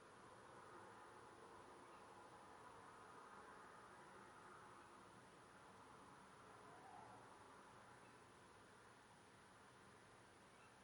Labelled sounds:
Tawny Owl (Strix aluco)
- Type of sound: call, song
- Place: Villelongue-de-la-Salanque, Pyrénées-Orientales, Occitanie, France
- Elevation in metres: 10
- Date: 2018-11-02 00:30
- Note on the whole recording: habitat : ville ; quartier résidentiel chant : mâle cri : femelle